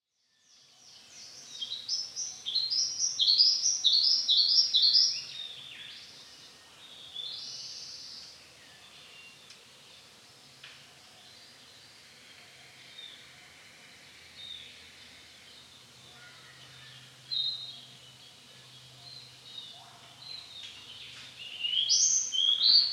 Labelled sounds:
Brown Gerygone (Gerygone mouki)
- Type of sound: song
- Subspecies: mouki
- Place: Wooroonooran, Tablelands Regional, Queensland, Australia
- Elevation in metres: 750
- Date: 2018-08-25 08:00